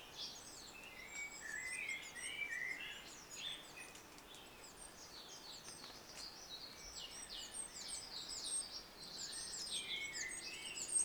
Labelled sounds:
Coal Tit (Periparus ater)